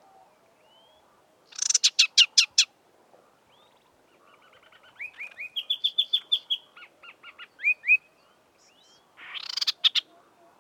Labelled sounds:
Chestnut-vented Warbler (Curruca subcoerulea)
- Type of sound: song